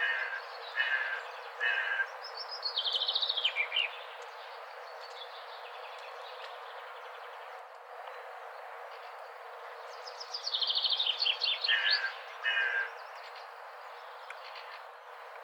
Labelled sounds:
Common Chaffinch (Fringilla coelebs)
- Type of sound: song